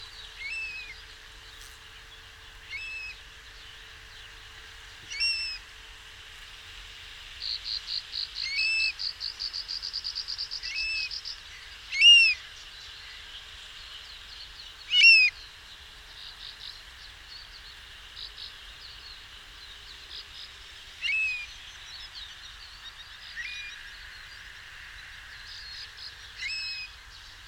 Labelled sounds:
Eurasian Stone-curlew (Burhinus oedicnemus)
- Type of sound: call
- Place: Kibbutz Ein Hamifratz Fish ponds, Israel
- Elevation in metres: 0
- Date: 2019-04-08 10:30